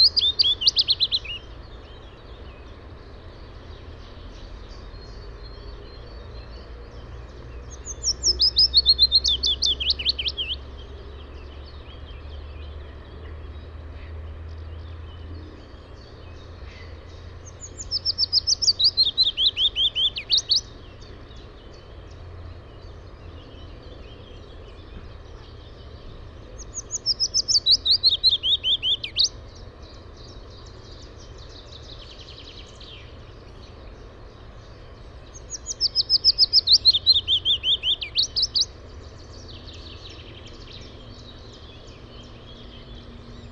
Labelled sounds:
Willow Warbler (Phylloscopus trochilus)
- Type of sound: song